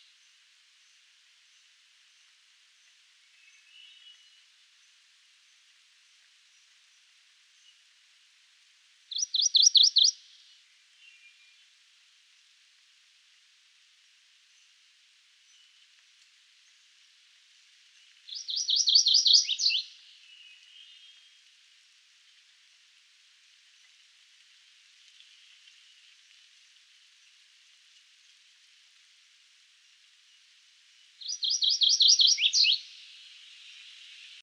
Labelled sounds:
Mourning Warbler (Geothlypis philadelphia)
- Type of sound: song